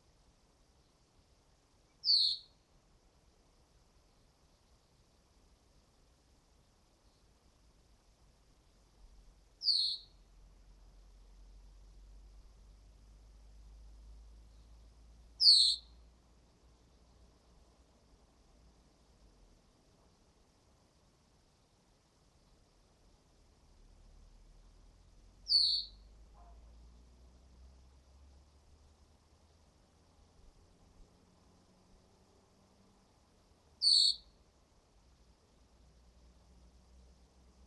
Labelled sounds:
Blue Whistling Thrush (Myophonus caeruleus)
- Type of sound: call